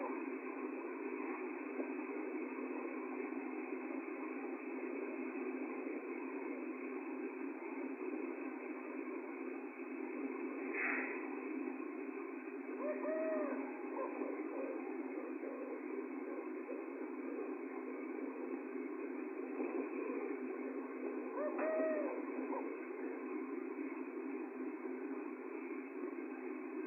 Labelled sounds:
Eurasian Collared Dove (Streptopelia decaocto)